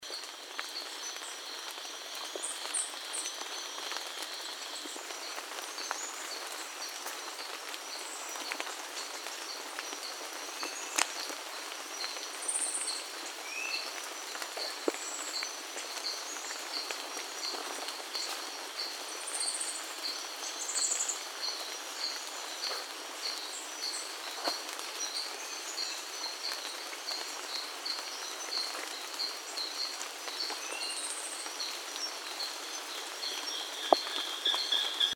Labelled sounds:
White-throated Oxylabes (Oxylabes madagascariensis)
- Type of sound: call
- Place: Ranomafana trail, Ranomafana NP, Fianarantsoa Prov., Madagascar
- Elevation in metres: 900
- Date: 2008-11-19 17:50
- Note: The thin descending trill. Loud frogs